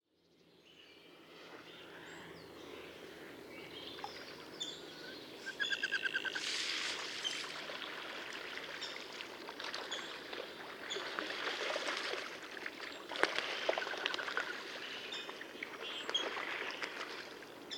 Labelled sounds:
Common Goldeneye (Bucephala clangula)
- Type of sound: call, song
- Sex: female, male
- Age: adult
- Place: Tyresta National Park, Sweden
- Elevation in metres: 70
- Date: 2022-04-15 08:00
- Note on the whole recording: Five males, two females in display on breeding grounds